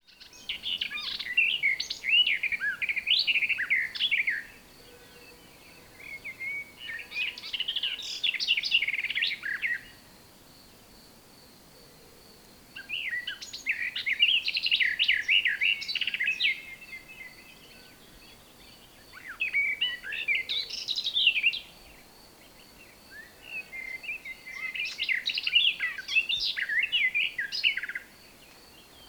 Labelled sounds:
Garden Warbler (Sylvia borin)
- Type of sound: song
- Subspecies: borin
- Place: La Fage-Saint-Julien, Lozère, Languedoc-Roussillon Midi-Pyrénées, France
- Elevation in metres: 1200
- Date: 2016-06-05 12:00